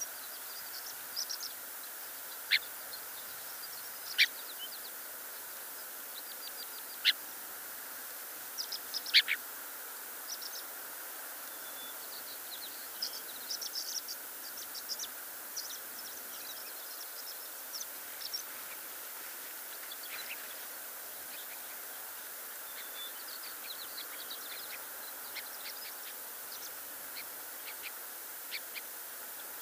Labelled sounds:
Black Rosy Finch (Leucosticte atrata)